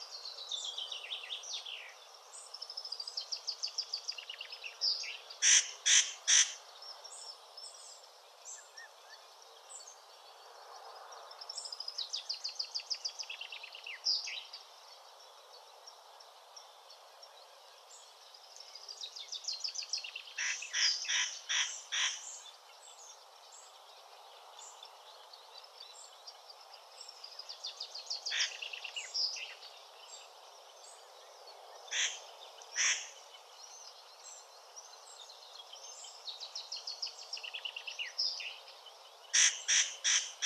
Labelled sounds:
Spotted Nutcracker (Nucifraga caryocatactes)